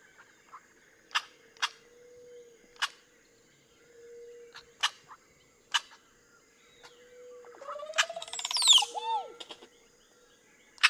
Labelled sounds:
Crested Oropendola (Psarocolius decumanus)